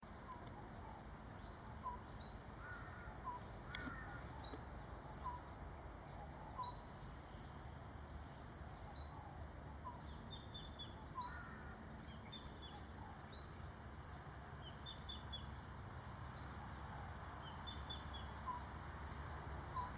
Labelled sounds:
Lineated Barbet (Psilopogon lineatus)
- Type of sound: traffic, moving my camera
- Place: Tambon Mai Khao, Amphoe Thalang, Chang Wat Phuket, Thailand
- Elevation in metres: 10
- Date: 2023-01-25 08:00